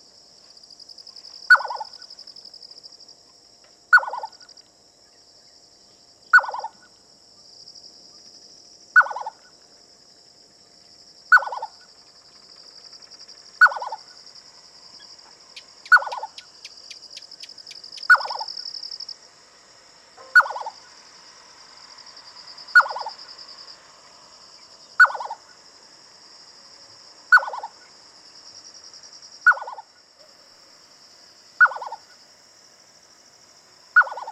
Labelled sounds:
Jerdon's Nightjar (Caprimulgus atripennis)
- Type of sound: song